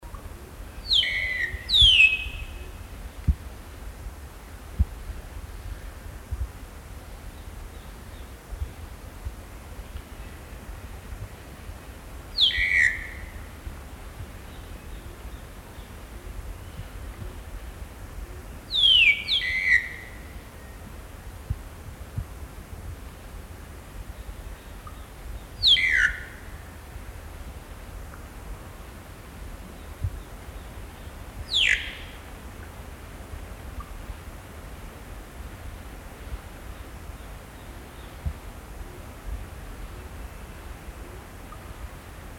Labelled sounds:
Long-tailed Myna (Mino kreffti)
- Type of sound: call
- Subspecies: kreffti
- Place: Mt Austen, Guadalcanal, Solomon Islands
- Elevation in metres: 360
- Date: 2006-11-20 06:10
- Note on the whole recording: Tape ref. B 435-450